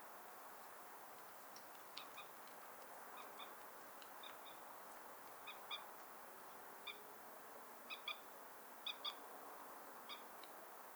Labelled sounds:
Common Moorhen (Gallinula chloropus)
- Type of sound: nocturnal flight call
- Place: Arrondissement Brugge (near Brugge), West-Vlaanderen, Vlaams Gewest, Belgium
- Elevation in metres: 10
- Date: 2024-04-13 22:00